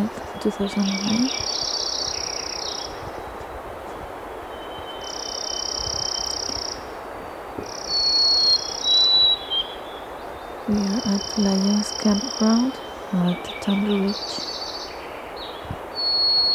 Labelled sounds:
White-throated Sparrow (Zonotrichia albicollis)
- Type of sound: song